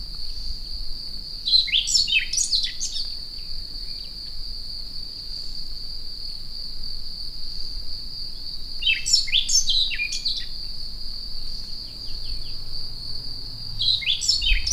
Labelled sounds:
Orange-billed Nightingale-Thrush (Catharus aurantiirostris)
- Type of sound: call, song
- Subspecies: melpomene
- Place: Carretera 175/Tuxtepec-Oaxaca--Km 200-205, Oaxaca, Mexico
- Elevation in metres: 1900
- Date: 2007-05-25 18:00